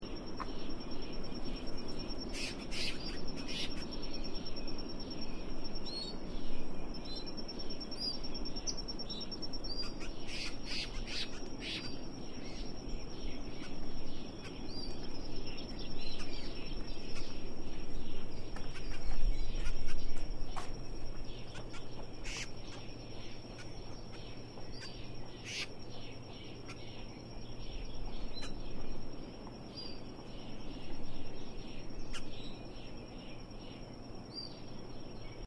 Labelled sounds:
Medium Ground Finch (Geospiza fortis)
- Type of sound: call
- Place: Camino a Bahia Tortuga, Puerto Ayora, Santa Cruz, Galapagos, Ecuador
- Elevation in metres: 20
- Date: 2011-04-01 06:09
- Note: contact calls between male and female